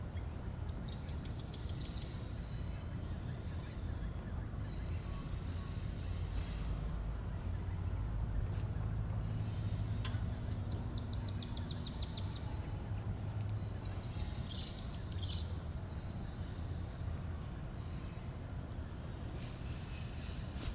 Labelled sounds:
Social Flycatcher (Myiozetetes similis)
- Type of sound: song
- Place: Campus da Universidade Federal do Acre, Brazil
- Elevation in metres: 160
- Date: 2017-04-04 06:30